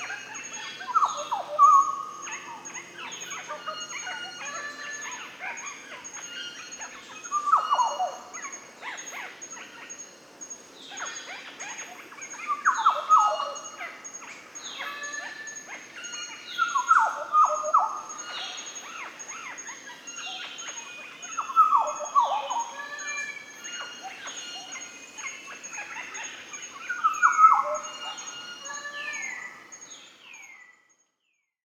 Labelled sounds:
Brown Oriole (Oriolus szalayi)